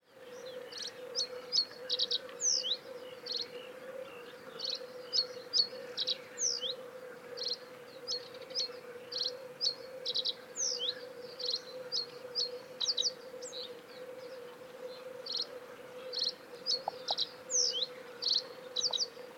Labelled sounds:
Common Reed Bunting (Emberiza schoeniclus)
- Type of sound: song
- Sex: male
- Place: Biebrzański NP, Gmina Jaświły, Mońki County, Podlaskie Voivodeship, Poland
- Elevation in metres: 110
- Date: 2022-06-05 14:15
- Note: marshes & bushes along a river bank